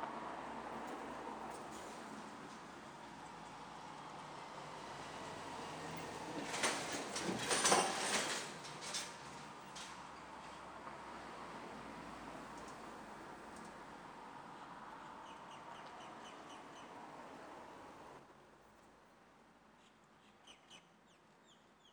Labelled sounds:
Common Myna (Acridotheres tristis)
- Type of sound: song